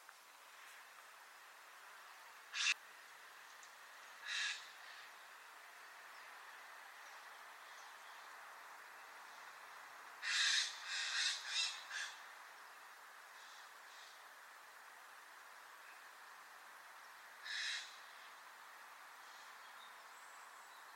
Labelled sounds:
Eurasian Jay (Garrulus glandarius)
- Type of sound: call
- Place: Colina do Sagrado Coração de Jesus, São Vicente (near Braga), Braga, Braga, Portugal
- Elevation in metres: 220
- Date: 2021-09-10 09:24